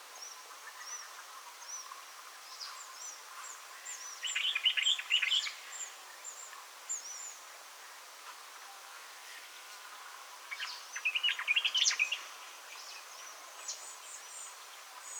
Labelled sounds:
Dark-capped Bulbul (Pycnonotus tricolor)
- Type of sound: call